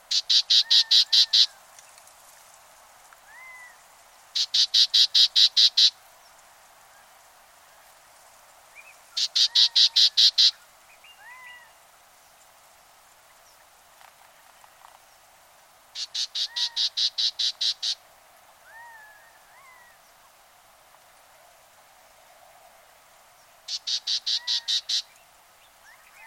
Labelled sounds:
Black-tailed Gnatcatcher (Polioptila melanura)
- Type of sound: song